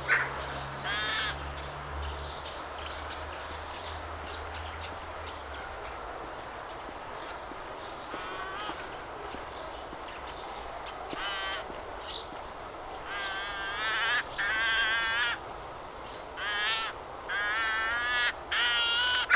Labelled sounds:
Eurasian Magpie (Pica pica)